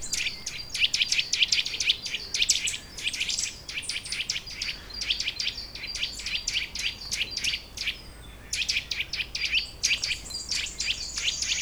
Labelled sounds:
Eurasian Nuthatch (Sitta europaea)
- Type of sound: alarm call
- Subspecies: caesia
- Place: Penc, Vác District, Pest County, Hungary
- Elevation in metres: 200
- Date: 2014-05-03 08:00